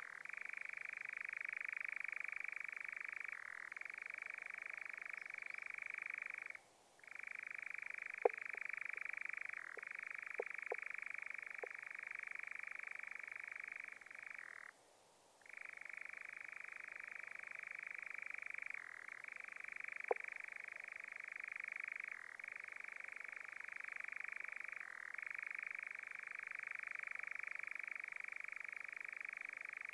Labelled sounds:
European Nightjar (Caprimulgus europaeus)
- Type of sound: song